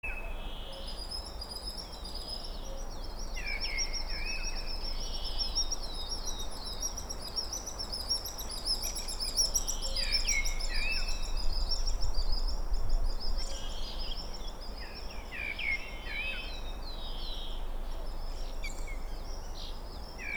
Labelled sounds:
Common Sandpiper (Actitis hypoleucos)
- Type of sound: call, song
- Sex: male
- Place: Purovsky District, Yamalo-Nenets Autonomous Okrug, Russian Federation
- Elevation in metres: 60
- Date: 2018-06-06 00:00